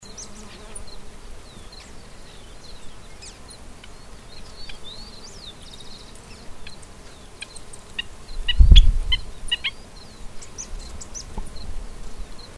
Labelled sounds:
Warbling Doradito (Pseudocolopteryx flaviventris)
- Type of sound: song
- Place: Saladillo-Meridiano Road, Buenos Aires, Argentina
- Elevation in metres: 45
- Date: 2011-12-31